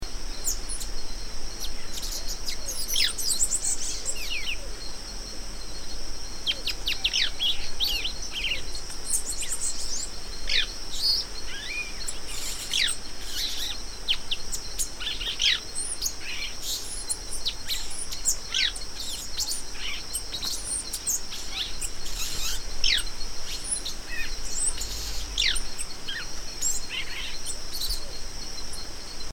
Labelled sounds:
Violaceous Euphonia (Euphonia violacea)
- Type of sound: song
- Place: Reserva Ecológica de Guapi Açu (REGUA), RJ, Brazil
- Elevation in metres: 30
- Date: 2014-08-04 16:45
- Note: Singing atop a small snag 10m from recordist near wetland pond